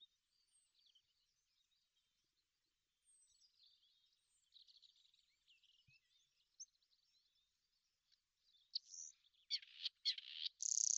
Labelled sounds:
Bluethroat (Luscinia svecica)
- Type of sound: song